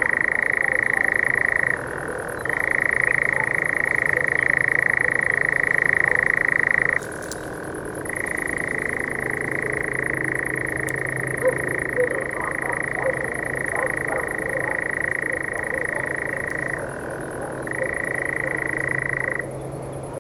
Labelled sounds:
European Nightjar (Caprimulgus europaeus)
- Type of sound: song